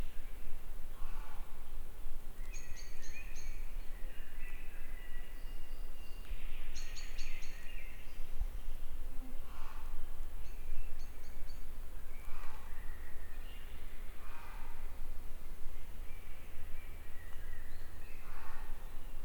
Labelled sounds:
Common Blackbird (Turdus merula)
- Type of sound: alarm call
- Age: adult
- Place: Dubrava, Brescki rajon, Brest Region, Belarus
- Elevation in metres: 160
- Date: 2021-05-15 21:30
- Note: I think this is an alarm call of Black Bird. What do you think?